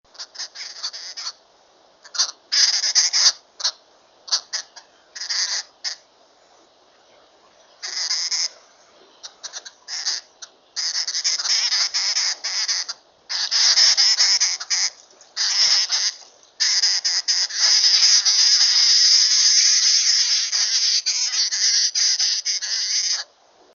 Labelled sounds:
Arrow-marked Babbler (Turdoides jardineii)
- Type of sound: call
- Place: South Luangwa National Park Lodge, Zambia
- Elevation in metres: 510
- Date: 2004-08-15 06:30
- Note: Small flock of Babblers moving through vegetation